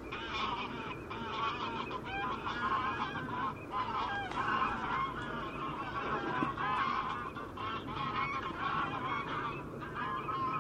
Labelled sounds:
Greylag Goose (Anser anser)